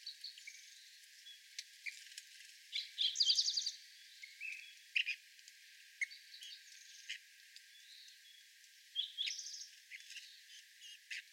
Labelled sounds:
Ash-throated Flycatcher (Myiarchus cinerascens)